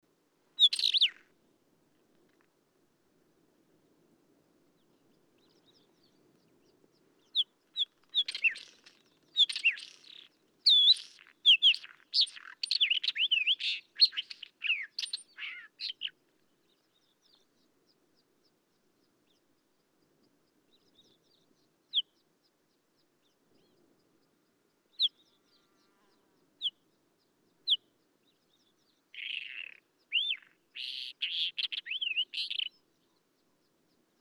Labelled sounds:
Isabelline Wheatear (Oenanthe isabellina)
- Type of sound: call, song
- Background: Twite (Linaria flavirostris)
- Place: Soyol, Mongolia
- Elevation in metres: 2265
- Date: 2013-05-30 07:42
- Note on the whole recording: courtship including presenting cave for breeding